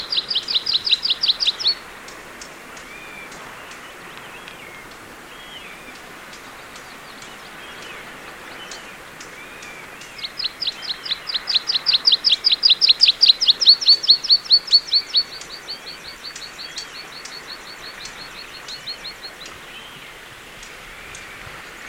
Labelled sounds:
European Rock Pipit (Anthus petrosus)
- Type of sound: song
- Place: Läskär, Torö, Sweden
- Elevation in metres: 0
- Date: 2016-05-17 08:00
- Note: This is one of a set of recordings all made in close vicininty to each other and they were all made the same morning. They are made on a small barren rock island where Rock Pipits (Anthus petrosus) are regularly noted during the breeding season. Several birds were seen and were all clearly visually identified as pipits, but they were not seen sufficiently clearly to tell if they are Meadow pipits or Rock pipits (Anthus pratensis/petrosus). Other recordings in the same set of recordings are XC345012, XC345013, XC345014, XC345015, XC345016, XC345018